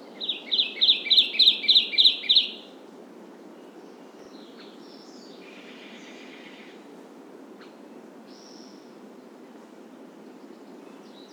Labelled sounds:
Kentucky Warbler (Geothlypis formosa)
- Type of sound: song